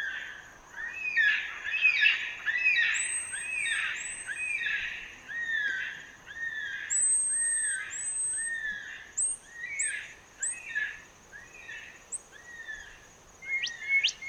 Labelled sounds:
Spotted Quail-thrush (Cinclosoma punctatum)